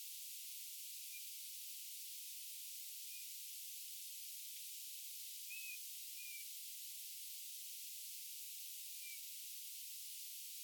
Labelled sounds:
European Golden Plover (Pluvialis apricaria)
- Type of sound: nocturnal flight call
- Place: Nijmegen, Nijmegen, Gelderland, Netherlands
- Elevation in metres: 30
- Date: 2020-10-12 00:22